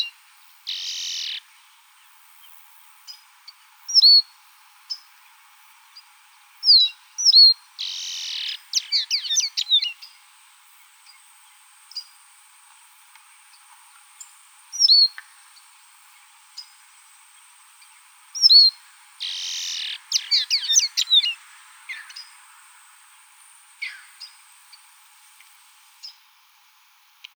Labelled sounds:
Black-bellied Seedeater (Sporophila melanogaster)